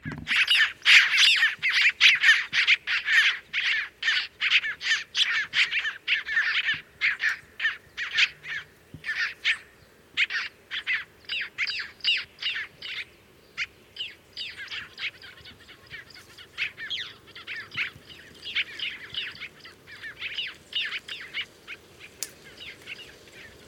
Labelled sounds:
Scarlet-throated Tanager (Compsothraupis loricata)
- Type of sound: flight call
- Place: Damião, Paraíba, Brazil
- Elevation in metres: 600
- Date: 2022-10-27 11:00